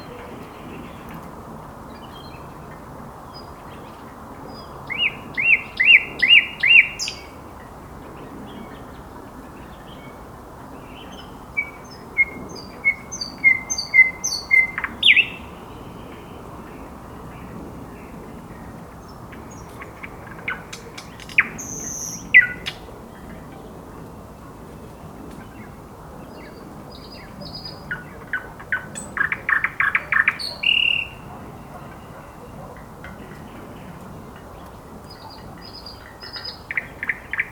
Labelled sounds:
Thrush Nightingale (Luscinia luscinia)
- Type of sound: song